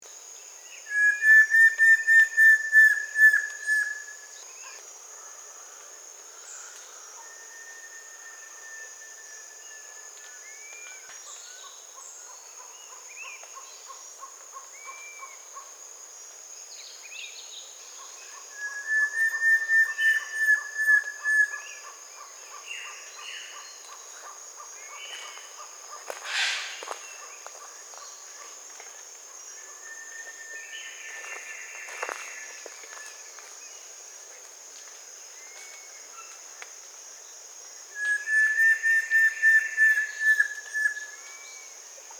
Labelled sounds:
Streak-chested Antpitta (Hylopezus perspicillatus)
- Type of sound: song
- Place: Pipeline Road, Colon, Panama
- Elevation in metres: 50
- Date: 2009-03-24 07:40